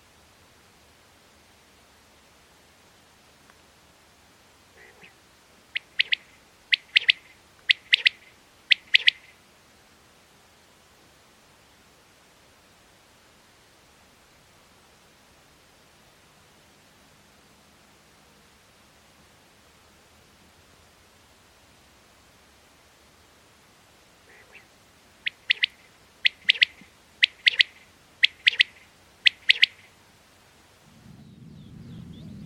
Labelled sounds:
Common Quail (Coturnix coturnix)
- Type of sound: song